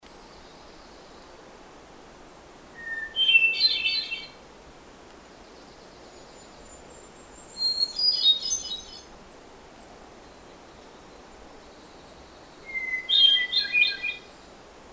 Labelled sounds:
Hermit Thrush (Catharus guttatus)
- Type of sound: song
- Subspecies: faxoni
- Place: Noland Divide Trail, Great Smoky Mountains National Park, Tennessee, United States
- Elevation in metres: 1700
- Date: 2013-06-12 10:00
- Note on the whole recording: Male on territory about 300 meters down from the trail head in mixed fir and deciduous forest. After playback this bird circled me for a while flying from fir to fir singing from time to time then settled into a normal rhythm in the fir trees. Same bird as XC138239